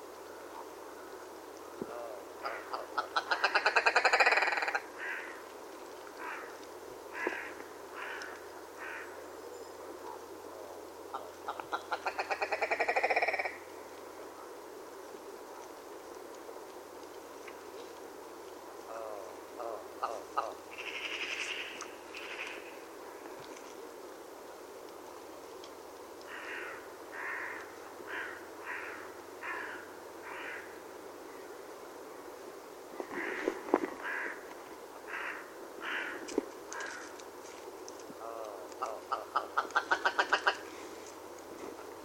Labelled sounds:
Willow Ptarmigan (Lagopus lagopus)
- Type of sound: call